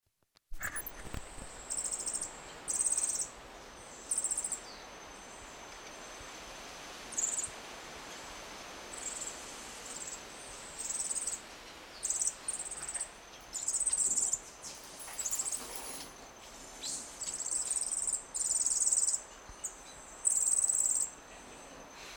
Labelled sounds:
Yellow-faced Grassquit (Tiaris olivaceus)
- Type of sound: song
- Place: Altos del Torreón, Altos de Cerro Azul, Panama
- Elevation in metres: 800
- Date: 2011-03-22